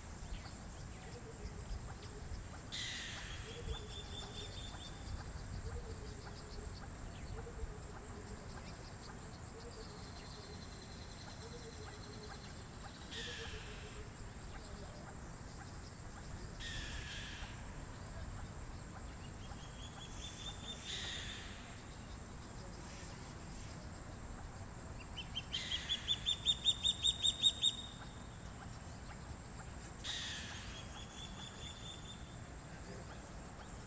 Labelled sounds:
Gabar Goshawk (Micronisus gabar)
- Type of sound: call